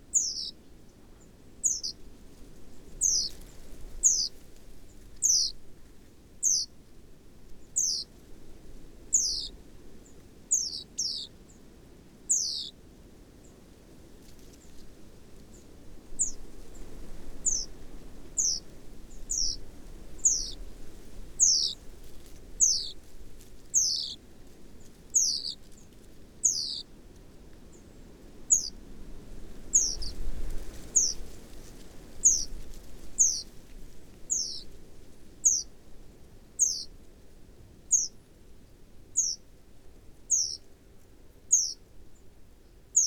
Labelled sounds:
Great Tit (Parus major)
- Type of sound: call